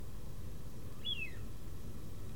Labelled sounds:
Eurasian Wigeon (Mareca penelope)
- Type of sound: flight call, nocturnal flight call
- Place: Great Britain (near Hunmanby), North Yorkshire, England, United Kingdom
- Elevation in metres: 60
- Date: 2020-10-15 02:00